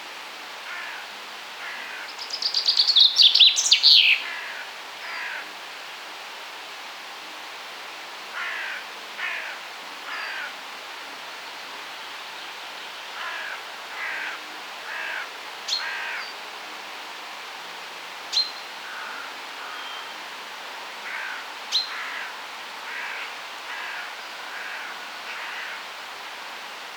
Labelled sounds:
Common Chaffinch (Fringilla coelebs)
- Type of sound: call, song
- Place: Gemeinde Schlins (near Schlins), Feldkirch, Vorarlberg, Austria
- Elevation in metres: 550
- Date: 2021-03-06 09:20
- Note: recording with ZOOM H4n Pro + NTG1